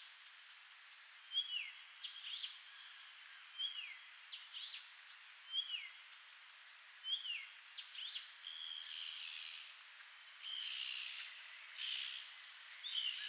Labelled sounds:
Blyth's Reed Warbler (Acrocephalus dumetorum)
- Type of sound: song